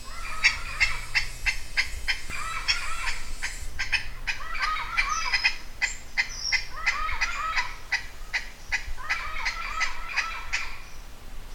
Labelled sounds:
Red-necked Aracari (Pteroglossus bitorquatus)
- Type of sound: call
- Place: Sinop, Mato Grosso, Brazil
- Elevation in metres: 340
- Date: 2021-10-09 08:00